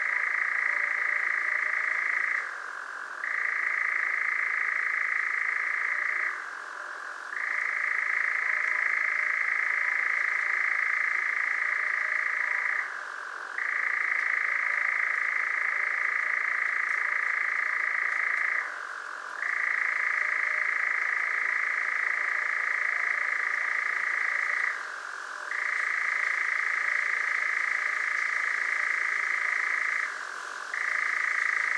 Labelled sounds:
European Nightjar (Caprimulgus europaeus)
- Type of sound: song